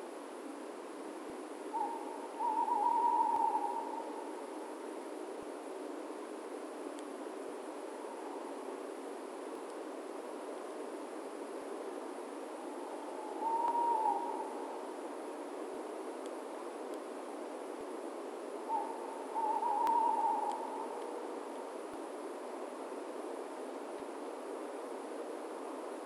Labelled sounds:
Tawny Owl (Strix aluco)